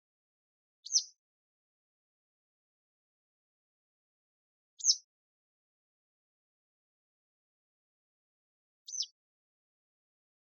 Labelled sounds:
Citrine Wagtail (Motacilla citreola)
- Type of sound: call
- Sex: male
- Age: adult
- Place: The Biebrza National Park, Poland
- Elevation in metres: 110
- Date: 2020-04-26 19:00